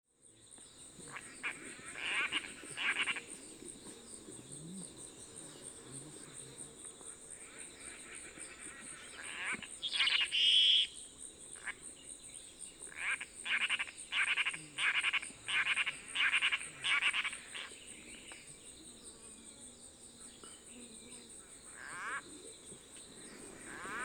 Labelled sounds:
Broad-billed Roller (Eurystomus glaucurus)
- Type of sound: call
- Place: Kalakpa Forest, Ghana
- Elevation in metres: 70
- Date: 2017-11-15 07:35